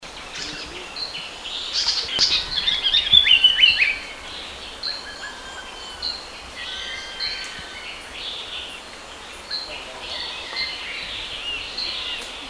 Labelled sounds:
Malagasy Paradise Flycatcher (Terpsiphone mutata)
- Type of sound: song
- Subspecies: mutata
- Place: Mantadia National Park, Moramanga, Toamasina, Madagascar
- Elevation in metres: 950
- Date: 2013-11-17 10:30